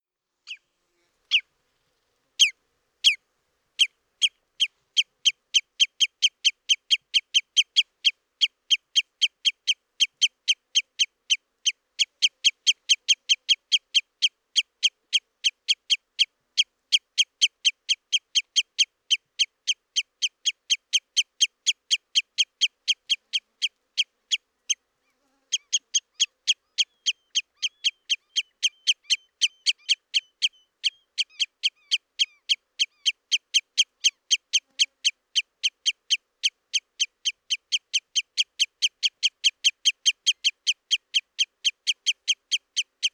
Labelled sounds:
Common Redshank (Tringa totanus)
- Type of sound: alarm call, call
- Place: Falkvåltjänarna, Storsjö, Härjedalen, Sweden
- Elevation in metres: 900
- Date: 2021-07-16 21:42
- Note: Recorded: General observations: Alpine moor with minor bogs, close to a mountain lake. Redshank calls perched at a stone. Temperature: 17°C/62.6 °F. Southerly wind, light breeze. Recording remarks: Chip call is described by NatureGuides (2020) a typical Tringa scolding or threating alarm call. Other distinguishable species: Sound classification and rendering: NatureGuides, 2020, Birds of Western Palearctic, AppStore. Recording equipment: Dodotronic Hi-sound Stereo AOL Parabolic Microphone, Sony PCM-A10 Recorder